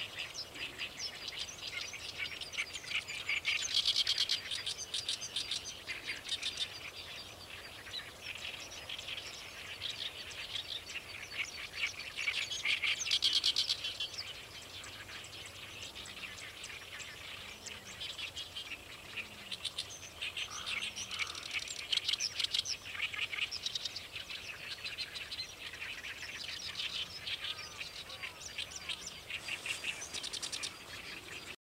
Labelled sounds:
Oriental Reed Warbler (Acrocephalus orientalis)
- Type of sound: song